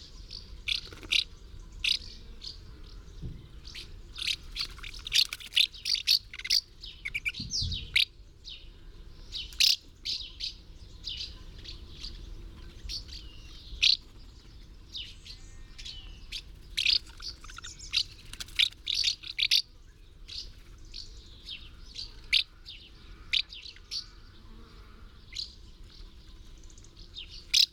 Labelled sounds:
Common House Martin (Delichon urbicum)